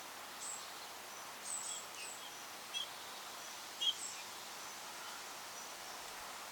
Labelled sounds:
Eurasian Bullfinch (Pyrrhula pyrrhula)
- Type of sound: call
- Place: Belton Woods, Grantham, United Kingdom
- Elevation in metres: 130
- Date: 2021-10-16 13:30
- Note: I record a lot of Bullfinch, but this one stands out as being a little odd, still within the range of Pyrrhula pyrrhula ?